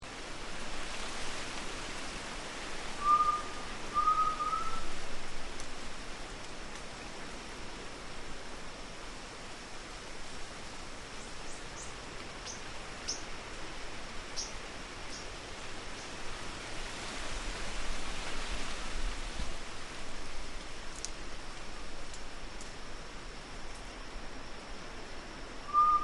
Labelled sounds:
Undulated Tinamou (Crypturellus undulatus)
- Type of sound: song
- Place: Pantanal Wildlife Center, MT, Brazil
- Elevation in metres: 110
- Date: 2011-08-31 08:07
- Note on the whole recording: Some wind noise. Same session as XC123457. Habitat is tropical deciduous forest